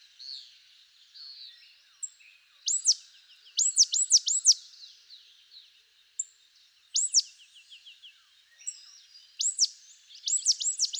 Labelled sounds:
Bridled Sparrow (Peucaea mystacalis)
- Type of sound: song